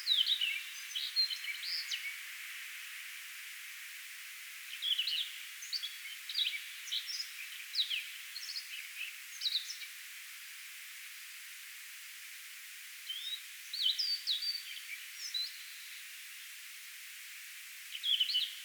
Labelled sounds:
Siberian Rubythroat (Calliope calliope)
- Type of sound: song